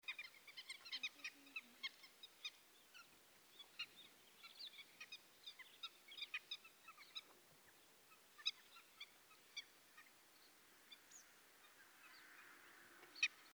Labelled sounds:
Black-tailed Godwit (Limosa limosa)
- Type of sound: call, flight call
- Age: adult
- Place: Hengsha Island, Shanghai, Chongming, China
- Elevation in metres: 0
- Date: 2018-09-13 08:00